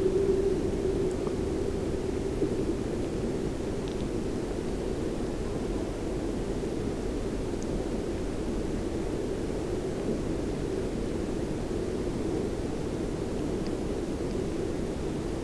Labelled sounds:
Ural Owl (Strix uralensis)